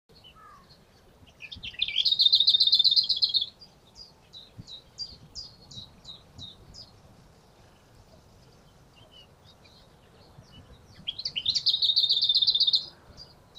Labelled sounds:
Lesser Whitethroat (Curruca curruca)
- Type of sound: song
- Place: Oder-Spree (near Storkow (Mark)), Brandenburg, Germany
- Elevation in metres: 40
- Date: 2019-04-30 05:36